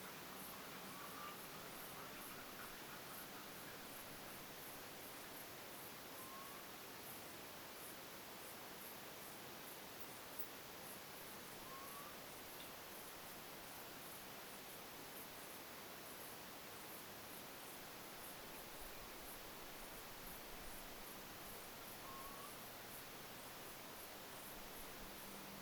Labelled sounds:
Little Owl (Athene noctua)
- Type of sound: call
- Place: Portland Bill Bird Observatory, Dorset, England, United Kingdom
- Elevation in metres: 20
- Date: 2021-09-14 22:24
- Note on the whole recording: Autonomous NFC recording. Recorded in the garden of the observatory, surrounded by coastal scrubland. No edits, recorded using Olympus LS-P1